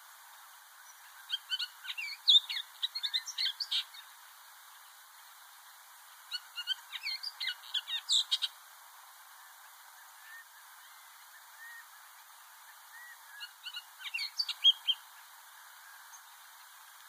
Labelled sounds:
Bullock's Oriole (Icterus bullockii)
- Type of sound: song
- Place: Blythe, Riverside County, California, United States
- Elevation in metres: 90
- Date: 2020-04-01 07:00